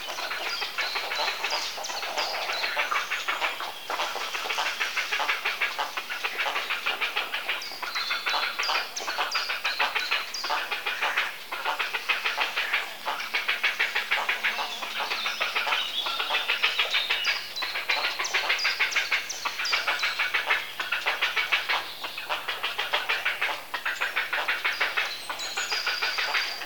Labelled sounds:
Grey Heron (Ardea cinerea)